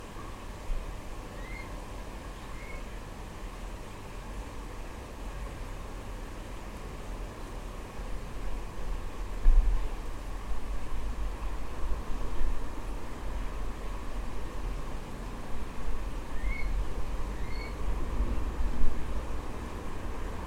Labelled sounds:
Little Grebe (Tachybaptus ruficollis)
- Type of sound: flight call, nocturnal flight call
- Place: Great Britain (near Winchester), Hampshire, England, United Kingdom
- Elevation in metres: 40
- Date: 2020-05-01 23:14